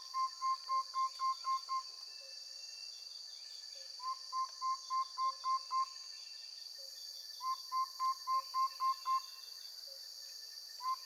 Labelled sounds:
White-spotted Flufftail (Sarothrura pulchra)
- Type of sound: song